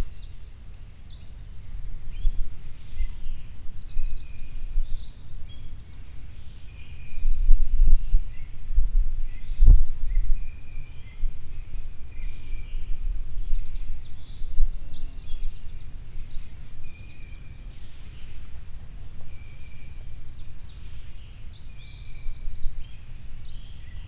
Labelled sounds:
Northern Parula (Setophaga americana)
- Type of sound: song